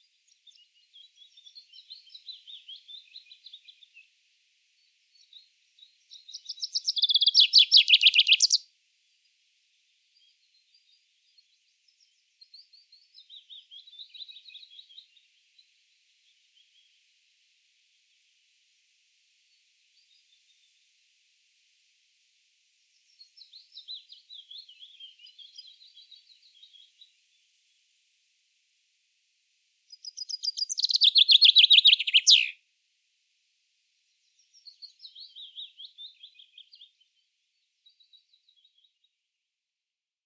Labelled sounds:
Common Chaffinch (Fringilla coelebs)
- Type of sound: song